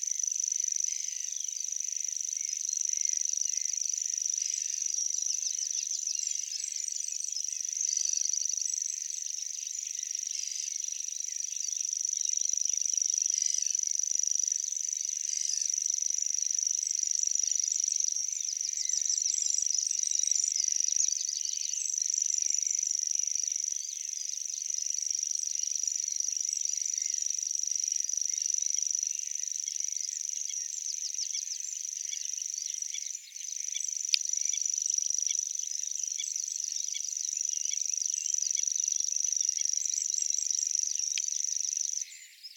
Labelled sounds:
Common Grasshopper Warbler (Locustella naevia)
- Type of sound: song